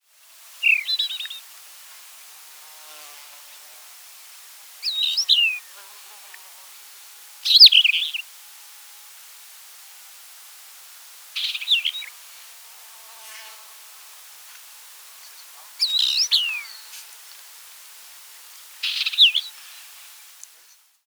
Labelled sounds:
Hume's Wheatear (Oenanthe albonigra)
- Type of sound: song
- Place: Geno protected area, Iran
- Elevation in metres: 950
- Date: 2019-04-29 10:00